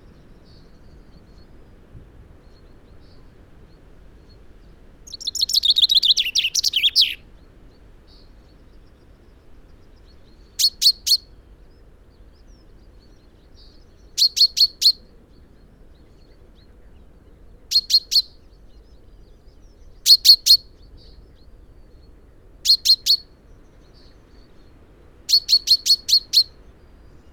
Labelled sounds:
Common Chaffinch (Fringilla coelebs)